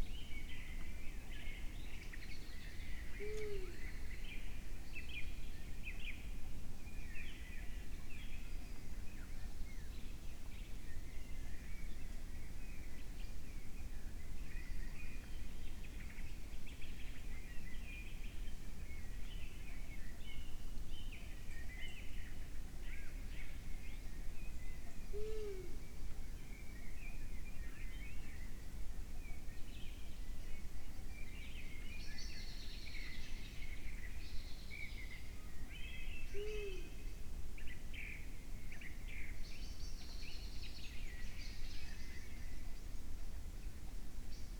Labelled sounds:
Long-eared Owl (Asio otus)
- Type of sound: song